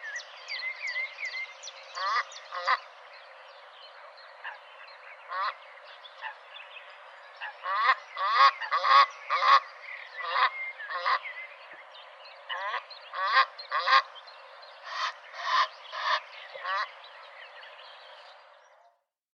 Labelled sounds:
Egyptian Goose (Alopochen aegyptiaca)
- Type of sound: call